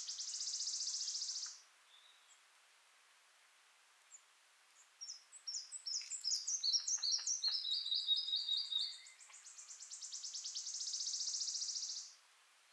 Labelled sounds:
Red-breasted Flycatcher (Ficedula parva)
- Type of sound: song